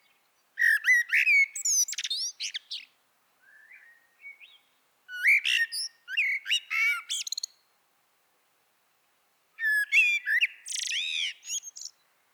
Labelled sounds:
Common Blackbird (Turdus merula)
- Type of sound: song